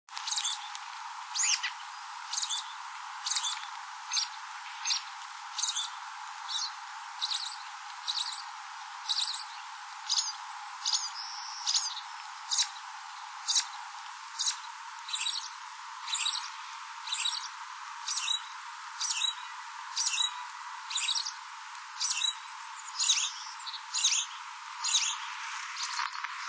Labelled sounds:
American Robin (Turdus migratorius)
- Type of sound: Song
- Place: Saanichton, Vancouver Island, British Columbia, Canada
- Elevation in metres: 30
- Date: 2011-04-15 12:30
- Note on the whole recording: Unusual song: a series of 'hissely' phrases. Recorded from 10 metres away